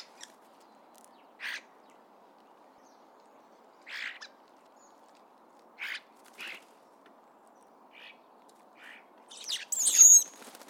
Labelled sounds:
Common Starling (Sturnus vulgaris)
- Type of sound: call